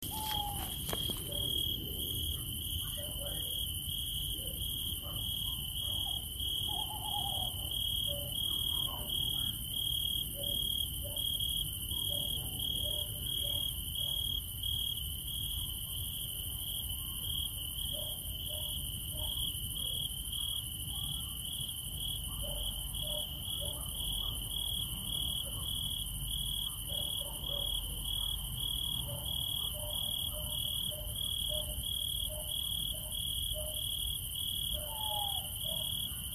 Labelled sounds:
Tawny Owl (Strix aluco)
- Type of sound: song
- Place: Briteiros (Santo Estêvão), Guimarães, Braga, Portugal
- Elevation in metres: 130
- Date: 2018-08-03 23:51